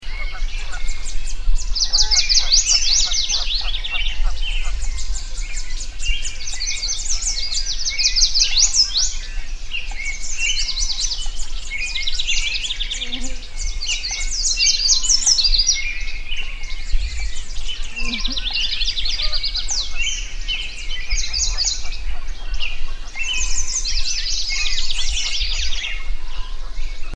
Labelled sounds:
American Yellow Warbler (Setophaga aestiva)
- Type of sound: km south of Fishing Lake, SK ? dawn song
- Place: Canada
- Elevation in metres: 3
- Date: 2013-05-28 04:19